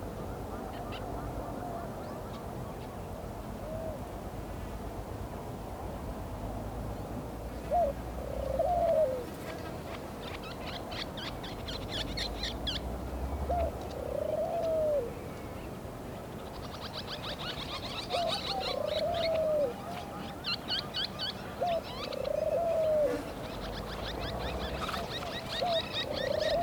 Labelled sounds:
Scissor-tailed Kite (Chelictinia riocourii)